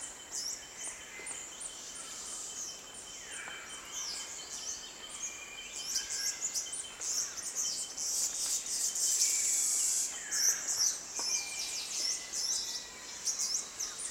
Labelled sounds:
Principe Weaver (Ploceus princeps)
- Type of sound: song